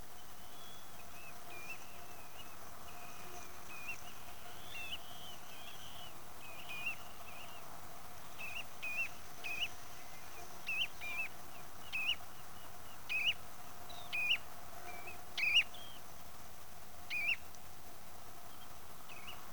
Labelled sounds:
Common Ringed Plover (Charadrius hiaticula)
- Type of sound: flight call
- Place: Tacumshin Lake (East End), County Wexford, Ireland
- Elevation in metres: 0
- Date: 2023-09-07 03:30